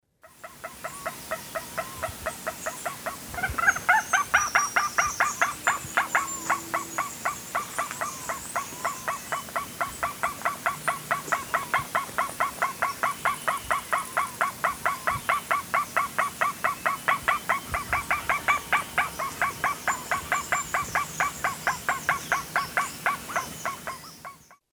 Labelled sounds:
Bearded Guan (Penelope barbata)
- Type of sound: call, calls
- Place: Loja: Cajanuma, Ecuador
- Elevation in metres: 2500
- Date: 1995-10-22